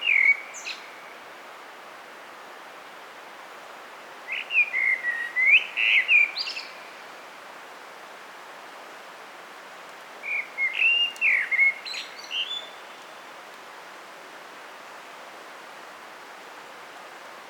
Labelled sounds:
Common Blackbird (Turdus merula)
- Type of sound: song